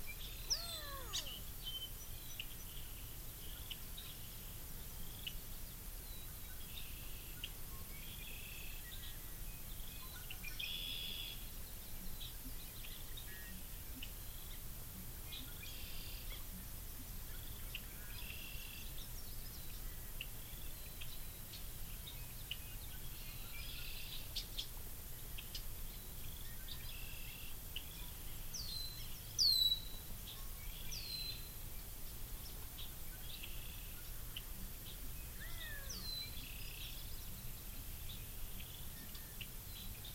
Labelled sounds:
Redhead (Aythya americana)
- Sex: male
- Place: Foam Lake No. 276 (near Margo), Division No. 10, Saskatchewan, Canada
- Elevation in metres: 550
- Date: 2014-07-01 21:01
- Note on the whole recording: Uploaded by Patrick Turgeon Redhead heard at 0:00, 0:34, 0:42, 0:48 Modifications: None